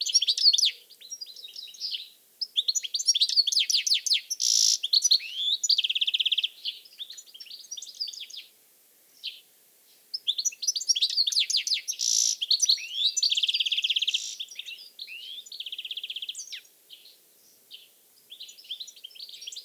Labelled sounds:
European Goldfinch (Carduelis carduelis)
- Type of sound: song